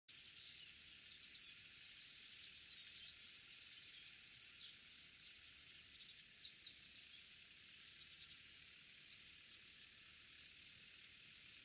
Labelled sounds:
Great Tit (Parus major)
- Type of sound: call, song
- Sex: female, male
- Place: arroyo algarbe, hinojos, huelva, andalucía, Spain
- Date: 2015-12-02
- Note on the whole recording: Parte 2 de 2. Los ejemplares se marcharon pero regresaron unos minutos después. Uno de los audios de carbonero más diverso que he grabado, incluyendo imitaciónes de Fringilla Coelebs. Dos ejemplares, posiblemente pareja. El ecosistema consiste en un cauce de un arroyo seco rodeado por un mosaico de ecosistemas muy diversos. Gran parte de la vegetación riparia ha sido eliminada por los agricultores pero todavía existena lgunas zonas con enormes álamos, tarays y carrizo. Más allá una mezcla de eriales, pinares, bosques de quercíneas, viñedos y alguna granja. Fruto de la sobreexplotación agraria los acuíferos están agotados por lo cual el arroyo madre actualmente va seco, pero ahy un pequeño cauce que sí lleva algo del preciado líquido y que está densamente rodeado de zarzas, álamos, etc. Ahí oculté una de mis grabadoras para rcoger el sonido de cualquier pájaro que pasara por allí